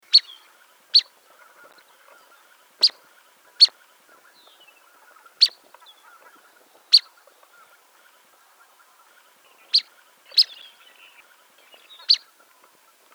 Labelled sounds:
Red Phalarope (Phalaropus fulicarius)
- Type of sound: call
- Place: Gaswell Road, Barrow, North Slope Borough, Alaska, United States
- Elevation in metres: 0
- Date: 2015-06-13 00:28